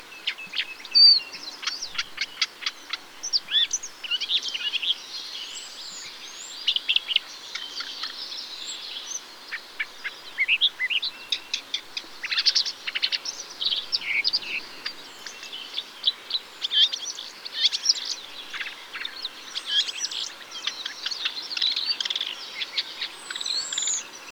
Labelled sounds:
Blyth's Reed Warbler (Acrocephalus dumetorum)